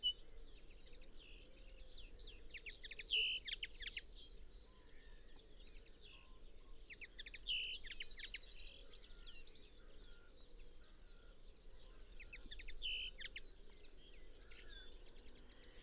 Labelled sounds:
Common Linnet (Linaria cannabina)
- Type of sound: song
- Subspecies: cannabina
- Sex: male
- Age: adult
- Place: Ryedale District (near West Lutton), North Yorkshire, England, United Kingdom
- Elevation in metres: 90
- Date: 2023-06-04 06:05
- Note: Linnet song ... not edited ... background noise